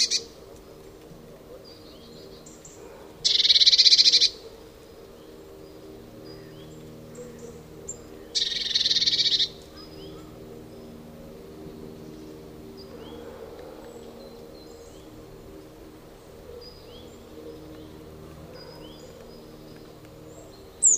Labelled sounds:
Eurasian Blue Tit (Cyanistes caeruleus)
- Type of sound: call